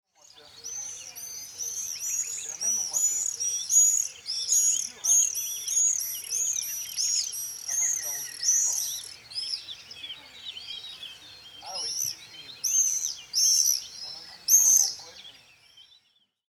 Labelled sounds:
Common Swift (Apus apus)
- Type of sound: flight call
- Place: Cordes-sur-Ciel, Tarn, Occitanie, France
- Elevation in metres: 280
- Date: 2022-05-21 19:35
- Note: High-pass filtered. fr-2 + clippy em272